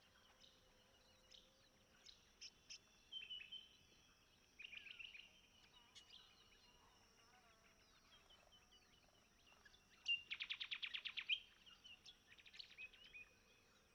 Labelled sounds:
New Caledonian Thicketbird (Cincloramphus mariae)
- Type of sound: call